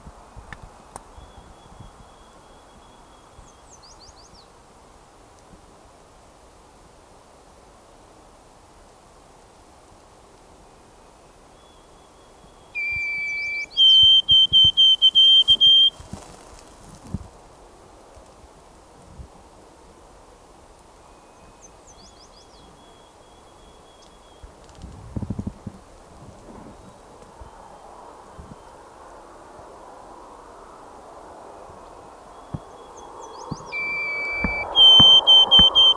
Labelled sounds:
White-throated Sparrow (Zonotrichia albicollis)
- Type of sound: song